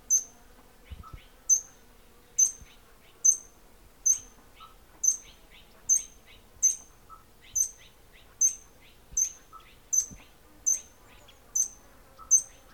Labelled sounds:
Blue-throated Mountaingem (Lampornis clemenciae)
- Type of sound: song